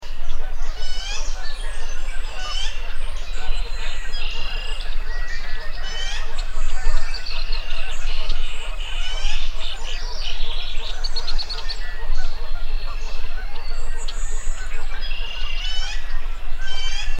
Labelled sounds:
Black-billed Magpie (Pica hudsonia)
- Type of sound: call
- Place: 3 km south of Fishing Lake, SK, Canada
- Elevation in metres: 3
- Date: 2013-05-18 07:20